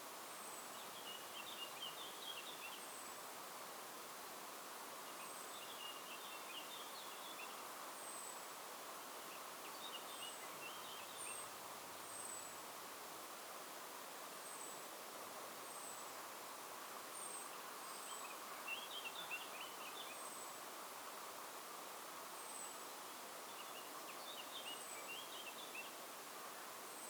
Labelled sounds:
European Robin (Erithacus rubecula)
- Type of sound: call